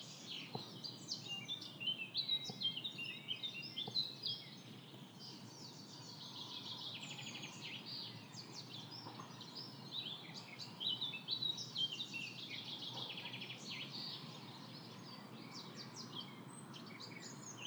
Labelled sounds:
Eurasian Blackcap (Sylvia atricapilla)